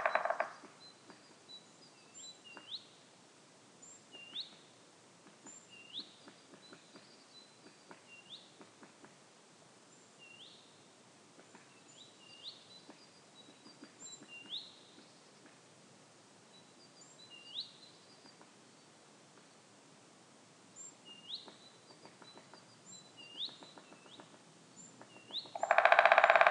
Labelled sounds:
White-backed Woodpecker (Dendrocopos leucotos)
- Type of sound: drumming